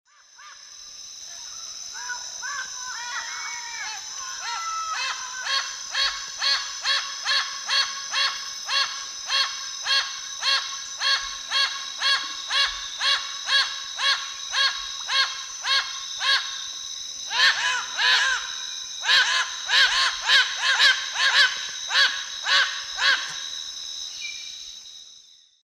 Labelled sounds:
Festive Amazon (Amazona festiva)
- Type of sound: call
- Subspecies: festiva
- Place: Sucumbíos: Imuyacocha (Lagartococha), Ecuador
- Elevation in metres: 190
- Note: Moore et al. 2013: Bird Sounds of Ecuador DVD Perched birds